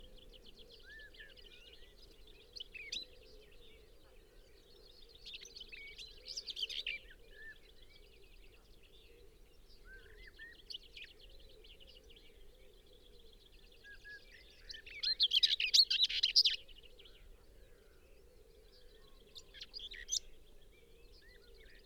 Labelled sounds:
Common Whitethroat (Curruca communis)
- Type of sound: call, song
- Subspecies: communis
- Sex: male
- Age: adult
- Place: Ryedale District (near Helperthorpe), North Yorkshire, England, United Kingdom
- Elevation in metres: 80
- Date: 2020-04-29 05:34
- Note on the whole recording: Whitethroat song ... call ... dpa 4060s in a parabolic to MixPre3 ... not edited ... background noise